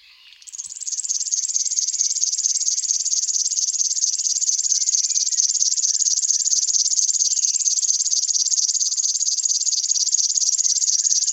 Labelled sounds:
River Warbler (Locustella fluviatilis)
- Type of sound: song